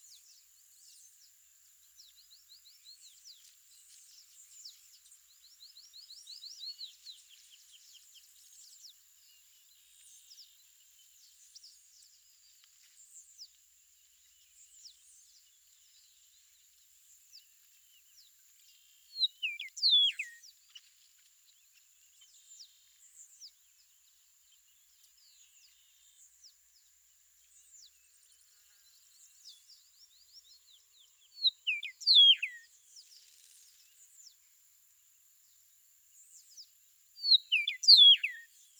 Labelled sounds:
Eastern Meadowlark (Sturnella magna)
- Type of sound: song